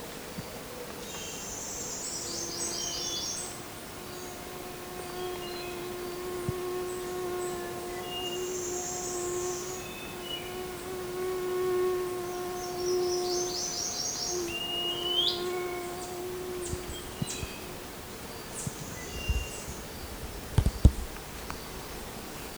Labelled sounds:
Loja Tyrannulet (Zimmerius flavidifrons)
- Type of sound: call